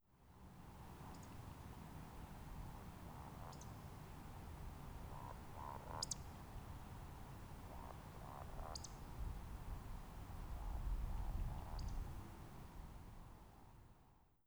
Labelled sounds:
Eurasian Woodcock (Scolopax rusticola)
- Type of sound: song
- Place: Nenzing, Bludenz District, Vorarlberg, Austria
- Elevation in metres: 950
- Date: 2024-03-14 18:15